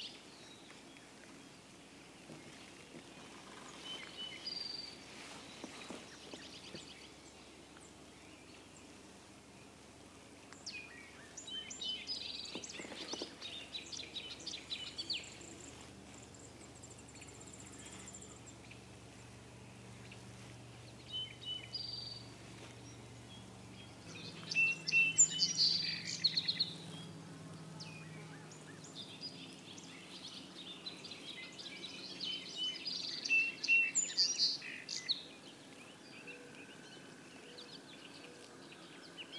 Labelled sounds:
Eastern Towhee (Pipilo erythrophthalmus)
- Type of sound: song